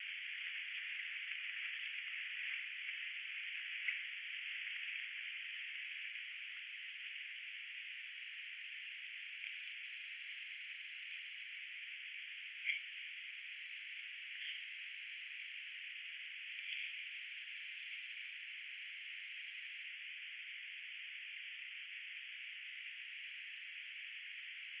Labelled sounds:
Malachite Sunbird (Nectarinia famosa)
- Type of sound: call
- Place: Banda-cottage, forest edge, agricultur landscape, Mafwemiro forest, Mpwapwa, Dodoma Region, Tanzania
- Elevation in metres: 1864
- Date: 2019-06-17 16:36